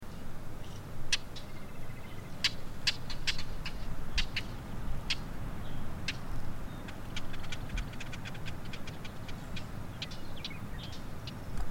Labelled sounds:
Brewer's Blackbird (Euphagus cyanocephalus)
- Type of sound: call
- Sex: female
- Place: CR39N, San Miguel County, Colorado, United States
- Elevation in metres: 2300
- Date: 2014-05-23 19:46
- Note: Call notes from female given from gambel oak bushes in scattered area of grazing land/old burn area on cold spring late afternoon. ~15m from mic